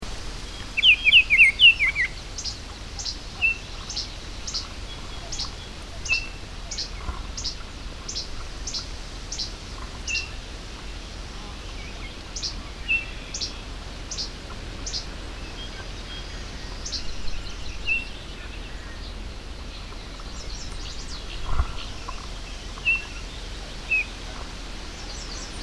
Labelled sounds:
Baltimore Oriole (Icterus galbula)
- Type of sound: call, song
- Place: 3 km south of Fishing Lake, SK, Canada
- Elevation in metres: 3
- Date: 2013-06-04 09:41